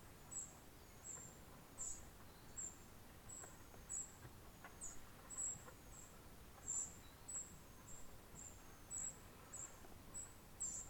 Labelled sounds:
Eurasian Wren (Troglodytes troglodytes)